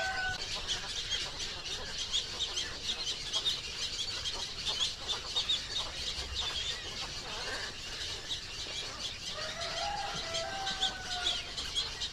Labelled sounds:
Western Cattle Egret (Bubulcus ibis)